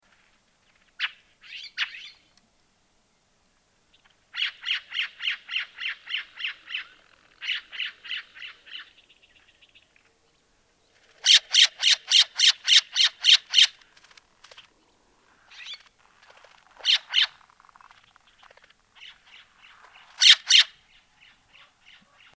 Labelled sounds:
Woodhouse's Scrub Jay (Aphelocoma woodhouseii)
- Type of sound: call
- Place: Cherokee Creek, at the Little Snake River, Moffat Co., Colorado, United States
- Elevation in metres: 1870
- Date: 2012-05-12 07:15
- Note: natural vocalization; calls from a pair of birds in sparse juniper forest, the single calls mostly given while perched, and the series of calls mostly given in flight